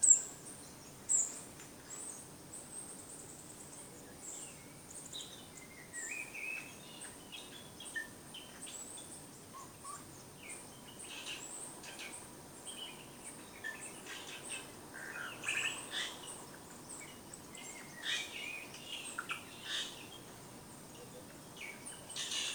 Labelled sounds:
Hair-crested Drongo (Dicrurus hottentottus)
- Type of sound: song